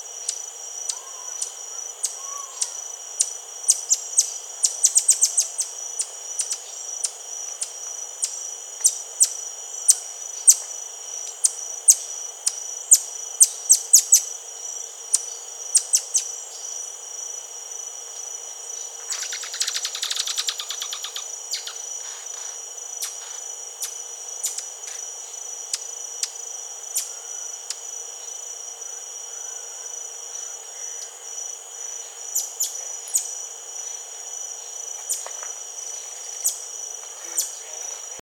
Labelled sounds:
Crimson Topaz (Topaza pella)
- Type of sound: call